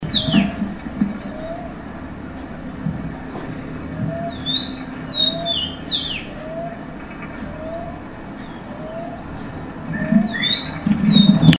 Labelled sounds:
Vermilion Cardinal (Cardinalis phoeniceus)
- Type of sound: song
- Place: Cabo de la Vela (Guajira), Colombia
- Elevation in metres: 0
- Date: 2005-07-25